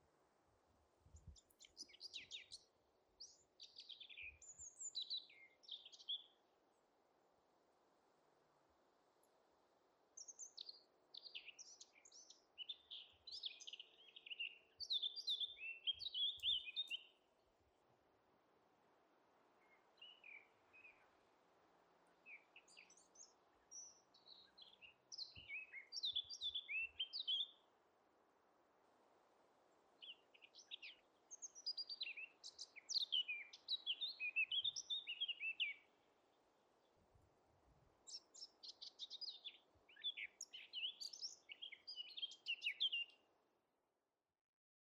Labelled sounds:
Eurasian Blackcap (Sylvia atricapilla)
- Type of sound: song